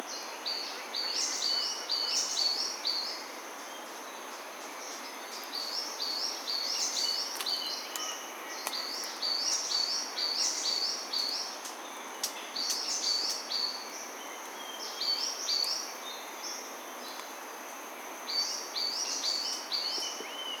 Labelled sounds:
Red-capped Forest Warbler (Artisornis metopias)
- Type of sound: call
- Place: Vikongwa camp and general area, Ndundulu, Udzungwa Mts, Tanzania
- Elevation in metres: 1435
- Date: 2018-11-01 12:01